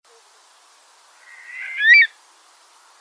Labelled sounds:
Eurasian Curlew (Numenius arquata)
- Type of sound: flight call
- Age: adult
- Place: Tessenderlo, Limburg, Vlaanderen, Belgium
- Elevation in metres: 20
- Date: 2018-03-04 09:15
- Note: Migration counting